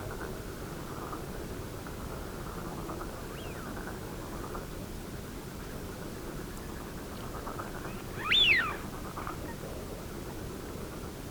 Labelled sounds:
Eurasian Wigeon (Mareca penelope)
- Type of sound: call